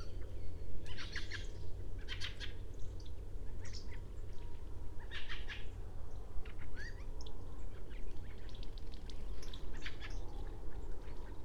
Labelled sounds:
Fieldfare (Turdus pilaris)